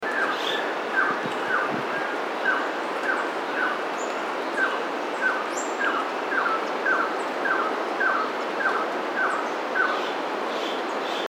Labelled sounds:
Rufous-breasted Wood Quail (Odontophorus speciosus)
- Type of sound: song
- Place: Above San Antonio, Satipo, Junín, Peru
- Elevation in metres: 1500
- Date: 2013-10-04 06:03
- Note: Ranks high among lousiest recs ever...duet just over, one birds continues bit longer allowing my recording. Highpass 250Hz, volume up